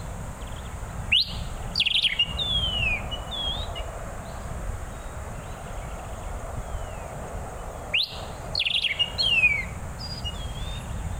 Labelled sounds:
Sombre Greenbul (Andropadus importunus)
- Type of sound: call